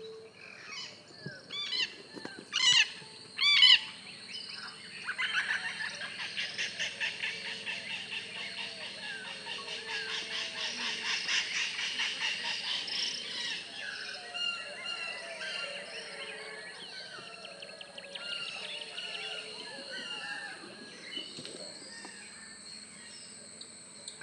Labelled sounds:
White-fronted Amazon (Amazona albifrons)
- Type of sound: call